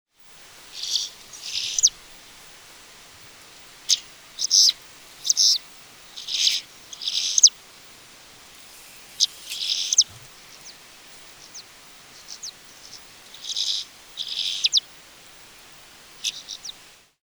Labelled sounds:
Black-collared Swallow (Pygochelidon melanoleuca)
- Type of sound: call
- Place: Cristalino Jungle Lodge, MT, Brazil
- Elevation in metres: 200
- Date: 2011-09-08 15:30
- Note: Natural vocalization. Bird on rocks in Teles Pires River, lots of noise edited out